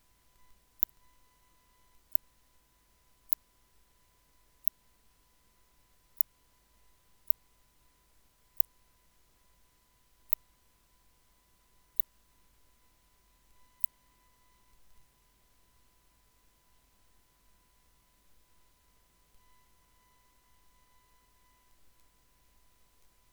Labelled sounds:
Long-tailed Speckled Bush-cricket (Leptophyes laticauda)